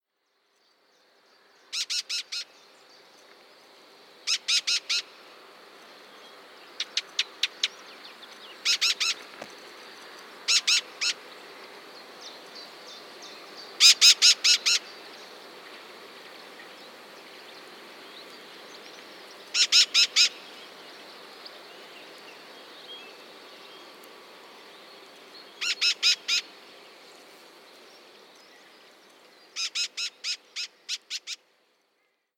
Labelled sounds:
Ring Ouzel (Turdus torquatus)
- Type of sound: alarm call, call
- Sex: male
- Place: Eemshaven, Het Hogeland, Groningen, Netherlands
- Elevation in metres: 0
- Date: 2020-04-12 12:30